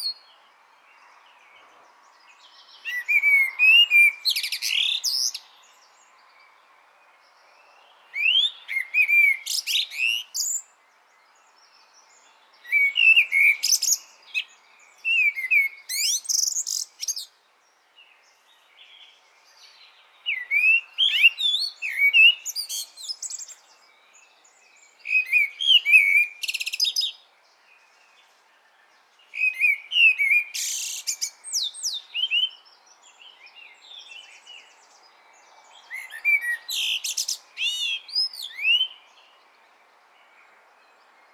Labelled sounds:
Common Blackbird (Turdus merula)
- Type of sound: song